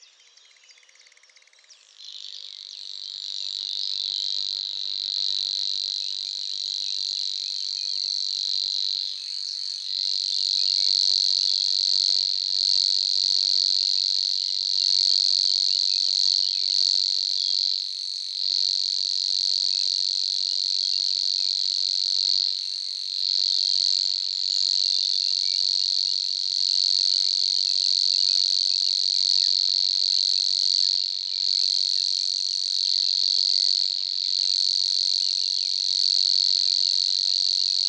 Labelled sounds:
Savi's Warbler (Locustella luscinioides)
- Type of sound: call, song
- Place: Gif-sur-Yvette, Essonne, Île-de-France, France
- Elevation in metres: 70
- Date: 2020-05-30 05:30